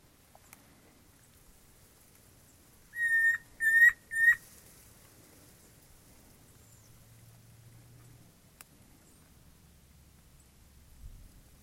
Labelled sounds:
Rufous-faced Antpitta (Grallaria erythrotis)
- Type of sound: song
- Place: Chuspipata, La Paz, Bolivia
- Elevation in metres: 3013
- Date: 2011-09-08 17:42
- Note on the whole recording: Natural song. Distance to mic. 2m. Singing 0.5m off ground only 1m from edge of vegetation. Watched preening body pluamge between each song phrase over course of two minutes, pausing only to put head up and sing